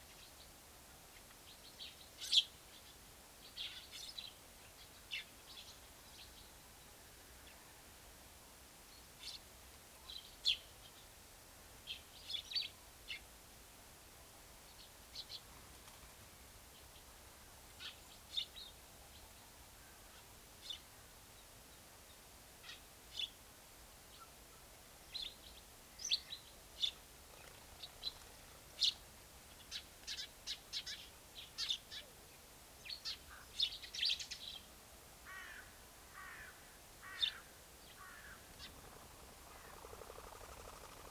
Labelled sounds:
Eurasian Tree Sparrow (Passer montanus)
- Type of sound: call